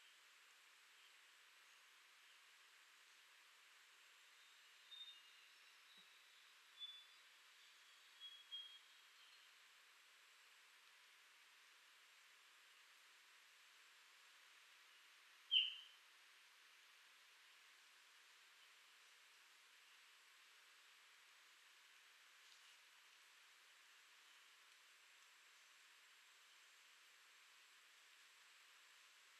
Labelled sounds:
Guatemalan Tyrannulet (Zimmerius vilissimus)
- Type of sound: call